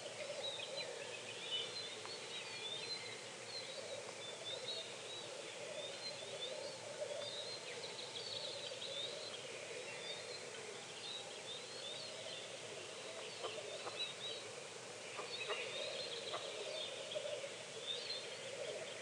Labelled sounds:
Western Capercaillie (Tetrao urogallus)
- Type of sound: call